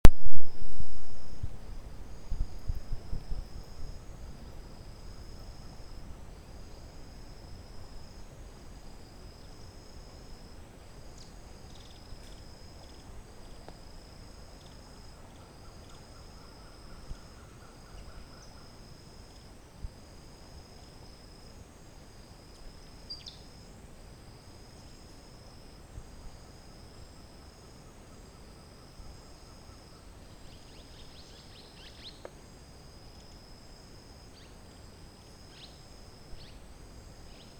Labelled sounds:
White-banded Swallow (Atticora fasciata)
- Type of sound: song
- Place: Peru
- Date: 2009-07-29